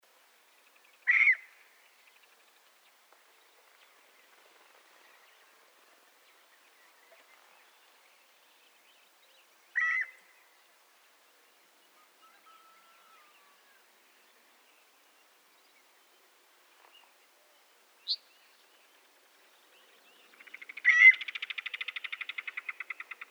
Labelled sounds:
Scaled Quail (Callipepla squamata)
- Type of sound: call, song
- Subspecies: pallida
- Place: State Line Road, Hidalgo County, New Mexico, United States
- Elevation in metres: 1200
- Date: 2015-06-16 05:44